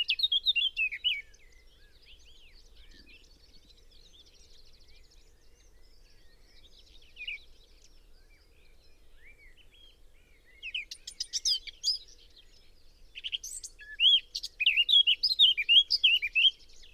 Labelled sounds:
Eurasian Blackcap (Sylvia atricapilla)
- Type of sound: song